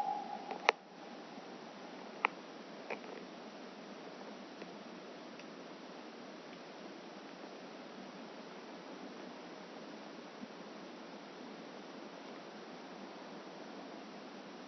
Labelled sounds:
Tawny Owl (Strix aluco)
- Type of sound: song